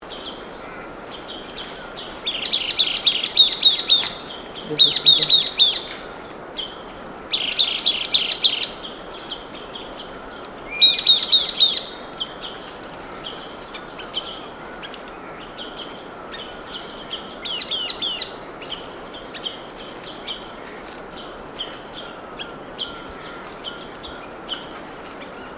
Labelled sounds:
Sultan Tit (Melanochlora sultanea)
- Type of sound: song
- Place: Bompu, Arunachal Pradesh, India
- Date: 2009-02-17
- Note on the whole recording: Singing from large moss-covered trees along the road near Bompu Camp, Eagle Nest